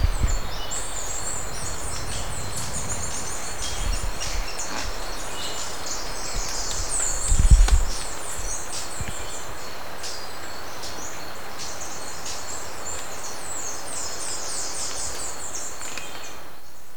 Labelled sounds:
Montane Woodcreeper (Lepidocolaptes lacrymiger)
- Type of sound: song
- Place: Colombia Parque Regional Barbas-Bremen, Filandia, Quindio. Sector Bremen-La Popa, Colombia
- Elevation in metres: 1800
- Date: 2007-11-04 09:10